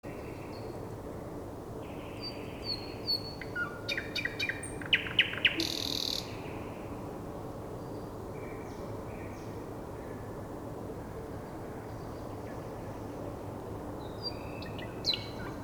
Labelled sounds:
Thrush Nightingale (Luscinia luscinia)
- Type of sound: song
- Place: Cheboksary, Gorod Cheboksary, Chuvashia, Russian Federation
- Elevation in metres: 160
- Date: 2020-05-05 00:30